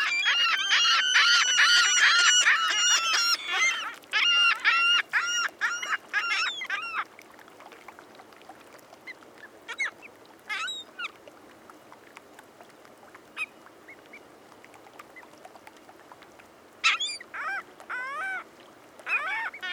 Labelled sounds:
Laughing Gull (Leucophaeus atricilla)
- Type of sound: call